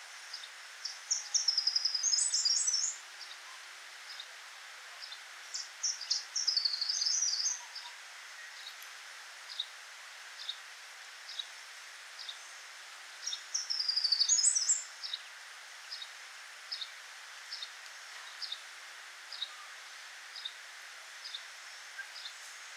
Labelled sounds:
Purple-banded Sunbird (Cinnyris bifasciatus)
- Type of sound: song